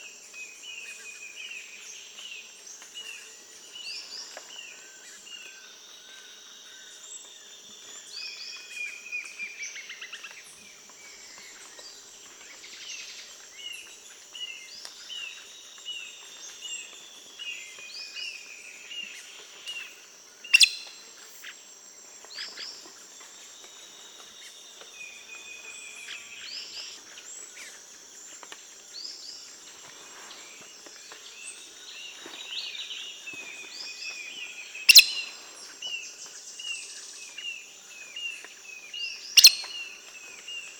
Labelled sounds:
Black-necked Aracari (Pteroglossus aracari)
- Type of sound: call